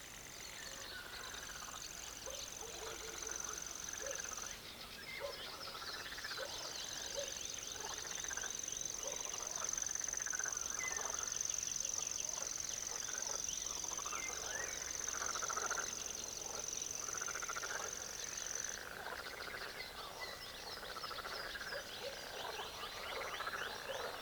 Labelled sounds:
Common Grasshopper Warbler (Locustella naevia)
- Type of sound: song